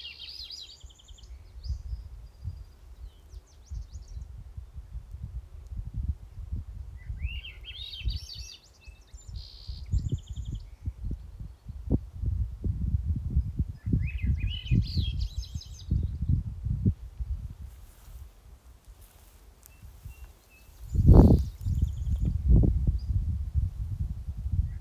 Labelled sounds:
Swainson's Thrush (Catharus ustulatus)
- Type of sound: song